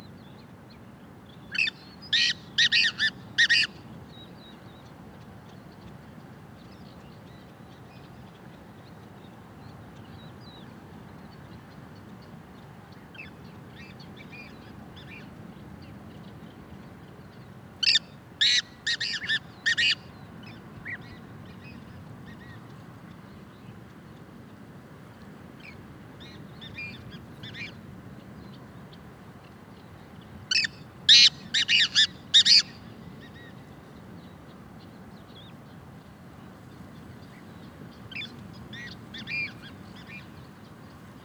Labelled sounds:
Black Francolin (Francolinus francolinus)
- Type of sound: song
- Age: adult
- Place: Göksu deltası, Silifke, Mersin, Turkey
- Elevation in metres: 0
- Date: 2023-05-06 07:30